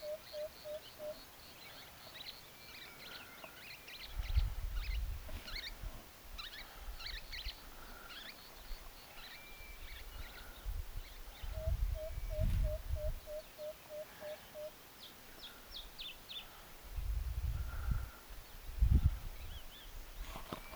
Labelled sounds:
Acacia Pied Barbet (Tricholaema leucomelas)
- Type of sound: call